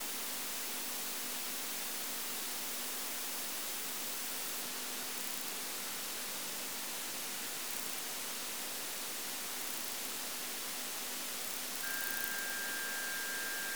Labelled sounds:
Italian Ornate Bush-cricket (Metaplastes pulchripennis)
- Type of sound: calling song
- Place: Apennin, Londa – Stia, Pgio. Jaggio Londa, Italy
- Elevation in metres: 900
- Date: 1991-08-07